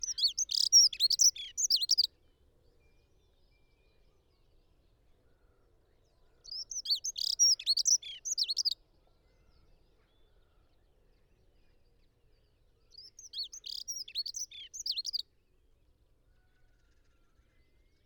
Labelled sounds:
Dunnock (Prunella modularis)
- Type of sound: song
- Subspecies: occidentalis
- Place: Ryedale District (near Helperthorpe), North Yorkshire, England, United Kingdom
- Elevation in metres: 80
- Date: 2018-03-24 05:26